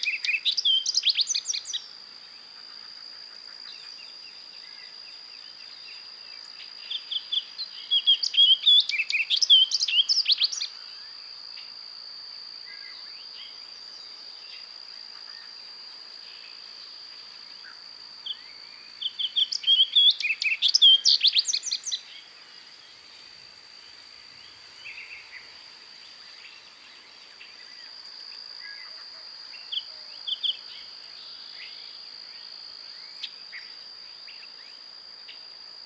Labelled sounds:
Orchard Oriole (Icterus spurius)
- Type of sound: song